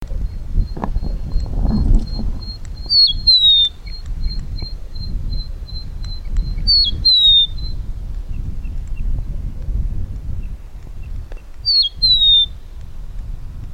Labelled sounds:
Rufous-naped Lark (Mirafra africana)
- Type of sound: call
- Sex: male
- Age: adult
- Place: De Brug area, Bloemfontein, Free State, South Africa
- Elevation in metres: 1300
- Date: 2021-01-26 08:30